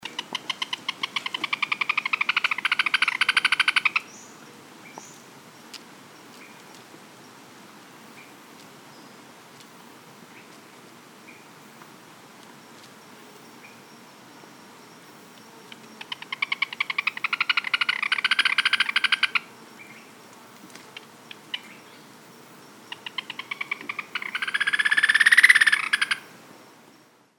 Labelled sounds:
Great Xenops (Megaxenops parnaguae)
- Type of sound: scold
- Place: Cavernas do Peruaçu National Park, Brazil
- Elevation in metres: 750
- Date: 2002-02-09 12:28
- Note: Caatinga. Natural